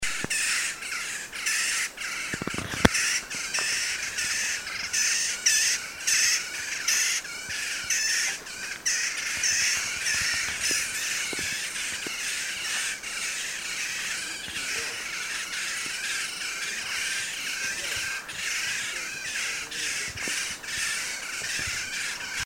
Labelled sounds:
Rufous Wren (Cinnycerthia unirufa)
- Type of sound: call
- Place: Páramo de Mamapacha (laguna Montejo), Miraflores, Boyacá, Colombia
- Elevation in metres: 2800
- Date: 2015-10-14 12:25